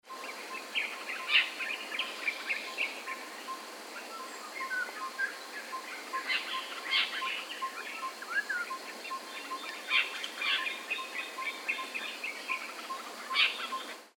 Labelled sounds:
Olive-breasted Greenbul (Arizelocichla kikuyuensis)
- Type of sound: call
- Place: Ruhija, Bwindi Impenetrable Forest, Kisoro, Western Region, Uganda
- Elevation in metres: 2400
- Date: 2015-02-26 10:17